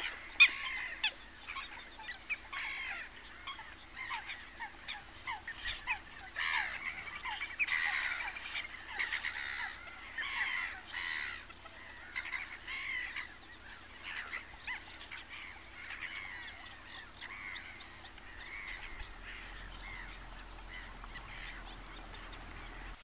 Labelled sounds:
Black-headed Gull (Chroicocephalus ridibundus)